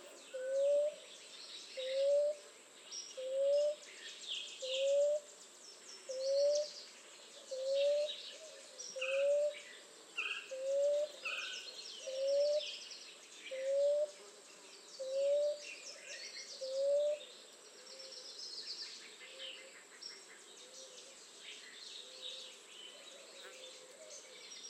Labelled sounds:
Common Ground Dove (Columbina passerina)
- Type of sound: song